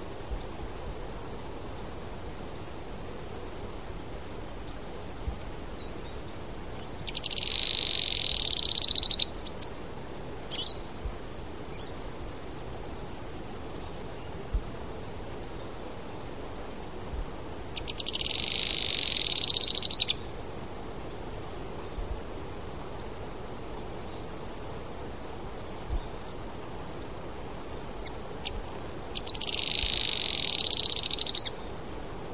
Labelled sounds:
Rusty-vented Canastero (Asthenes dorbignyi)
- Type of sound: song